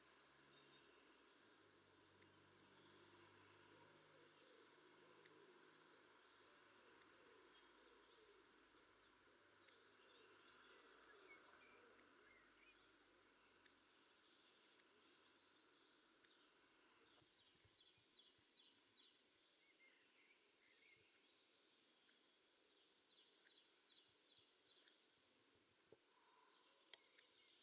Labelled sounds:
Hawfinch (Coccothraustes coccothraustes)
- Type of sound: call, song
- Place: Raizeux, Yvelines, Île-de-France, France
- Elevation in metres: 130
- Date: 2022-04-21 18:00